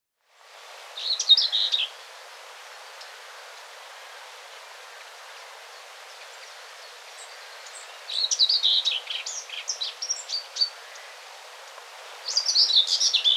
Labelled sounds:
Common Whitethroat (Curruca communis)
- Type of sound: song
- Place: Maldon District (near Tiptree), Essex, England, United Kingdom
- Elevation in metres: 30
- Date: 2022-04-30 08:30